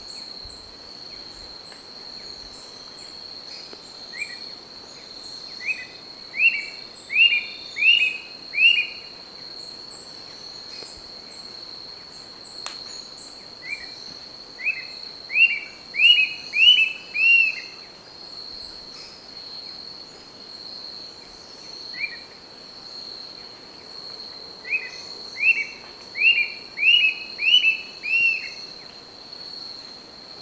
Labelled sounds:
Bright-rumped Attila (Attila spadiceus)